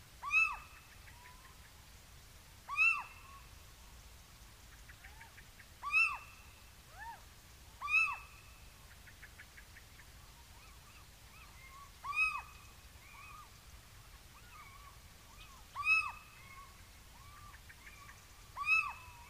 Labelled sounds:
Little Owl (Athene noctua)